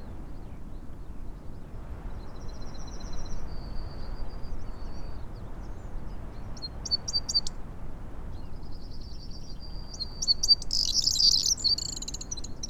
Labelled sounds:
Corn Bunting (Emberiza calandra)